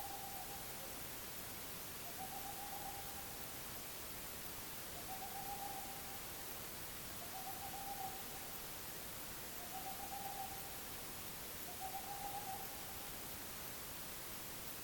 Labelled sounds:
Boreal Owl (Aegolius funereus)